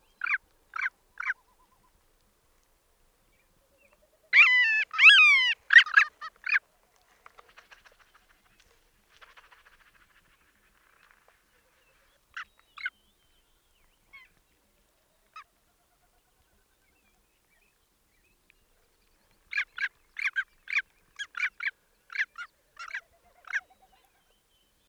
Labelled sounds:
Long-tailed Jaeger (Stercorarius longicaudus)
- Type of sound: call